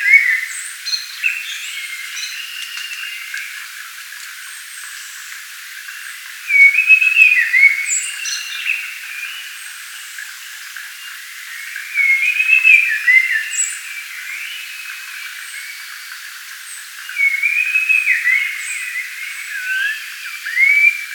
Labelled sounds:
Tanzanian Illadopsis (Illadopsis distans)
- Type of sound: song